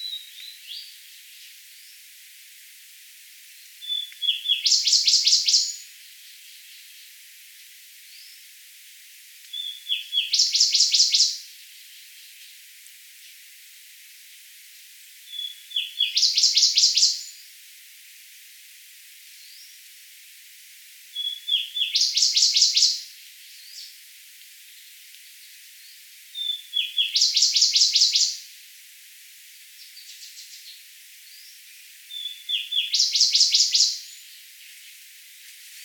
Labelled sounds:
Cinnamon Bracken Warbler (Bradypterus cinnamomeus)
- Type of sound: song